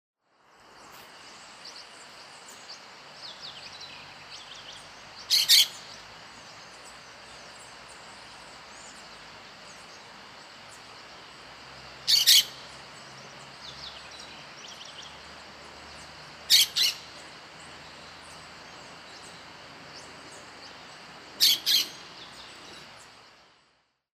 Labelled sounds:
Orange-chinned Parakeet (Brotogeris jugularis)
- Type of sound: song
- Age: adult
- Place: El Eden del Combeima, Ibagué, Tolima, Colombia
- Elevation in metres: 1600
- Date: 2022-11-19 06:46